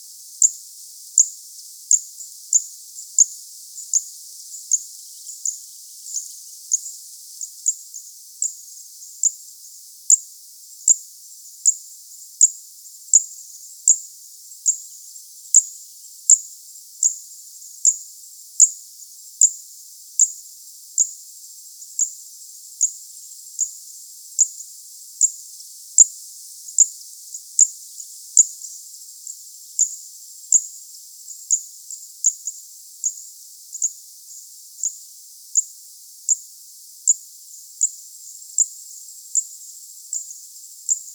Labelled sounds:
Zitting Cisticola (Cisticola juncidis)
- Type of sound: song